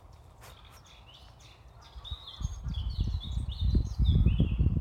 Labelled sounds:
Eurasian Blackcap (Sylvia atricapilla)
- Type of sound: song
- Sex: male
- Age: adult
- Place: Ringsted, Ringsted Municipality, Region Zealand, Denmark
- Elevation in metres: 30
- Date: 2023-04-13 10:00